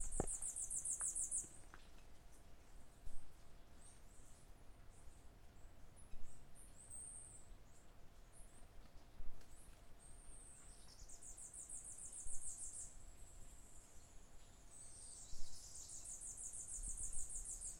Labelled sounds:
Tanager Finch (Oreothraupis arremonops)
- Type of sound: song
- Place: Jardín, Antioquia, Colombia
- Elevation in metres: 1800
- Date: 2017-04-04 12:00